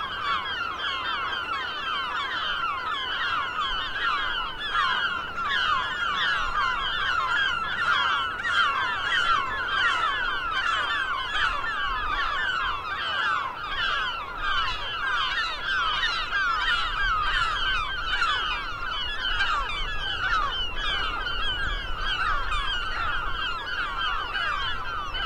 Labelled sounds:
European Herring Gull (Larus argentatus)